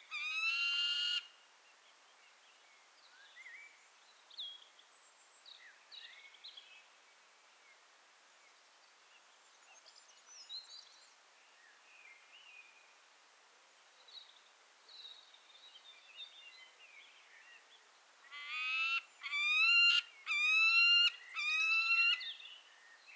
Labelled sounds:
Peregrine Falcon (Falco peregrinus)
- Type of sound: call